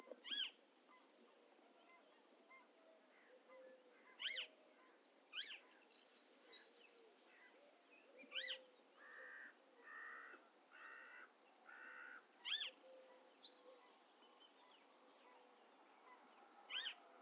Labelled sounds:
Western Marsh Harrier (Circus aeruginosus)
- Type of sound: call
- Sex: male
- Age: adult
- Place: Oder-Spree (near Tauche), Brandenburg, Germany
- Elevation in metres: 60
- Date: 2020-04-18 05:58